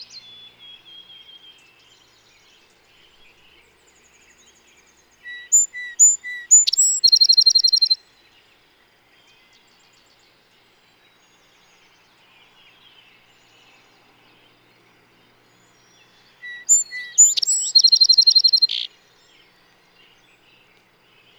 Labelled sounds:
Song Sparrow (Melospiza melodia)
- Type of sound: song